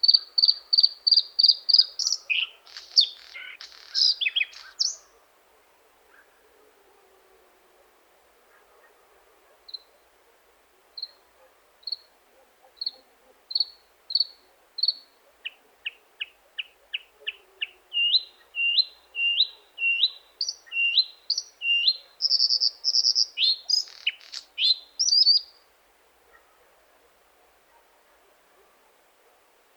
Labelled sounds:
Bluethroat (Luscinia svecica)
- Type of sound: song